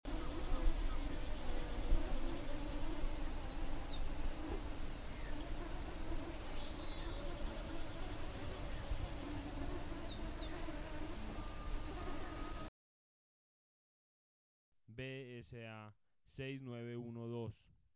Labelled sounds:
Rufous-collared Sparrow (Zonotrichia capensis)
- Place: PNN Chiribiquete, sararamano, Colombia
- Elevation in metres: 350
- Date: 2000-01-04